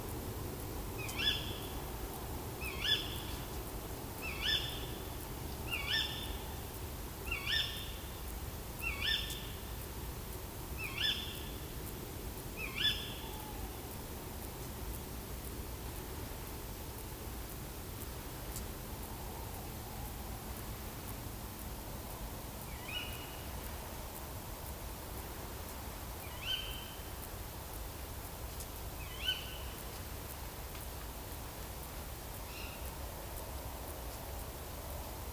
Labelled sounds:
Tawny Owl (Strix aluco)
- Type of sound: song
- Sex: female
- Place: Rebigue, Haute-Garonne, Occitanie, France
- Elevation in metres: 280
- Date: 2020-10-29 20:00